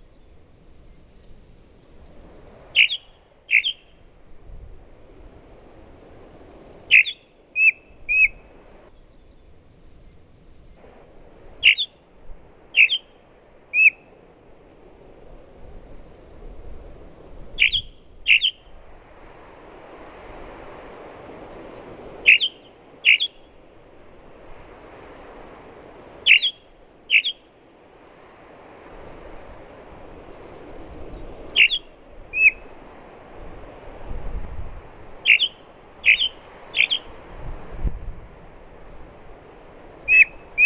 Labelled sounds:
Ring Ouzel (Turdus torquatus)
- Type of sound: song